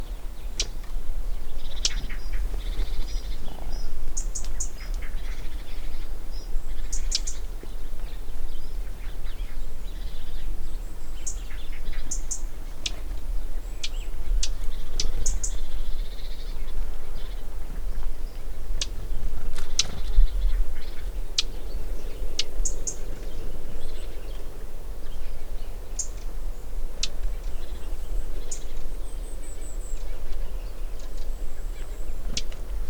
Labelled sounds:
Dusky Warbler (Phylloscopus fuscatus)
- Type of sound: call
- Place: Higher Moors, St Mary's, Isles of Scilly, England, United Kingdom
- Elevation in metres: 10
- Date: 2017-11-24 13:53
- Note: Same bird as XC393634 XC393633 XC393632 Recording unedited except for cropping endpoints and normalizing to -3dB. Recorded with Sennheiser ME66 & Fostex FR-2LE